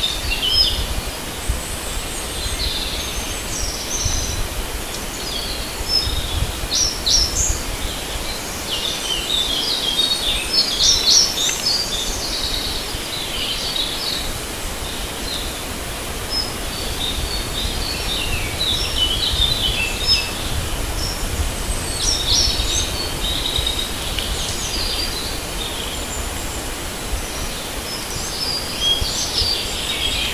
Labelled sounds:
Collared Flycatcher (Ficedula albicollis)
- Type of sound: song